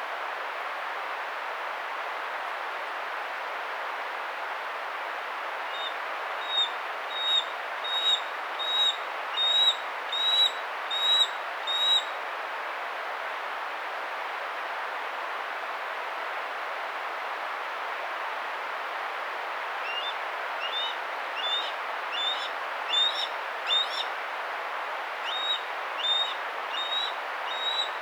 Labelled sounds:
Harris's Hawk (Parabuteo unicinctus)